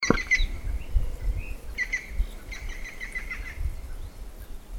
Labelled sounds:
European Green Woodpecker (Picus viridis)
- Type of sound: call
- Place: Jelesnicka klisura, (near Čukljenik), Nišavski okrug, Serbia
- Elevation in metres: 400
- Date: 2017-06-15 09:30